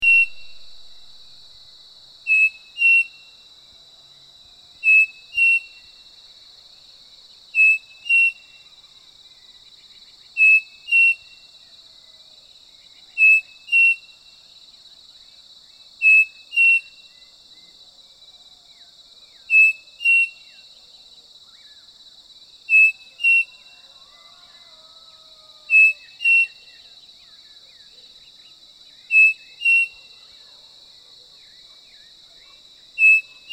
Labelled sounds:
Striped Cuckoo (Tapera naevia)
- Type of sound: call
- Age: adult
- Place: Foz do Iguaçu, Foz do Iguaçu, Paraná, Brazil
- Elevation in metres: 200
- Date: 2020-10-06 05:18